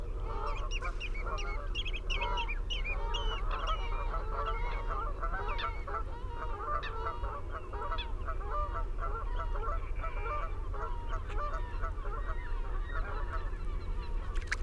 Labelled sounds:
Canada Goose (Branta canadensis)
- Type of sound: call
- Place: Suffolk Coastal District (near Gedgrave), Suffolk, England, United Kingdom
- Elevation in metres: 0
- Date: 2001-08-28
- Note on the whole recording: Canada goose soundscape ... Belpers Lagoon ... RSPB Havergate Island ... not filtered ... parabolic ... background noise ... and sheep